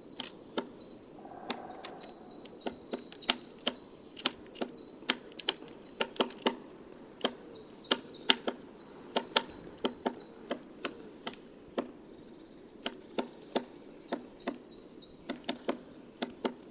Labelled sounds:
White-backed Woodpecker (Dendrocopos leucotos)
- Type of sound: feeding